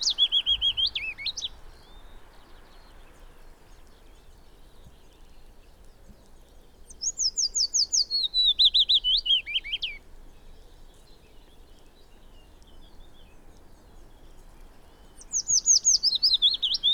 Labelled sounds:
Willow Warbler (Phylloscopus trochilus)
- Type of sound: song